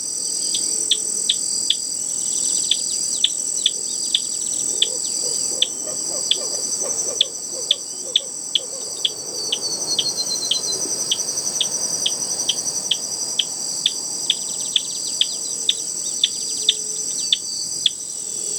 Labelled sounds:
Rufous-sided Crake (Laterallus melanophaius)
- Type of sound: call
- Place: Campo Mourão, Paraná, Brazil
- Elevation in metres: 650
- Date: 2023-02-18 09:30